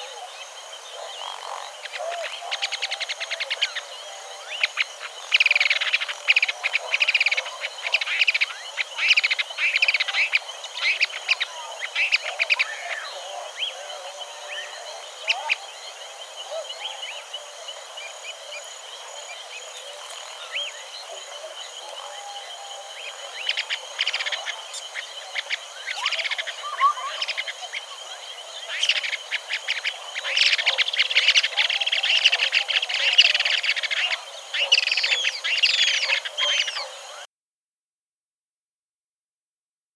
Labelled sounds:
Sharp-tailed Grass Tyrant (Culicivora caudacuta)
- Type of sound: song